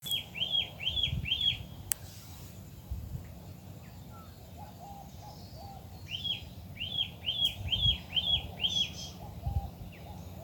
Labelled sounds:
Broad-billed Flycatcher (Myiagra ruficollis)
- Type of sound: song
- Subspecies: mimikae
- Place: Nightcliff, Darwin Municipality, Northern Territory, Australia
- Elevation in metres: 10
- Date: 2022-03-12 06:46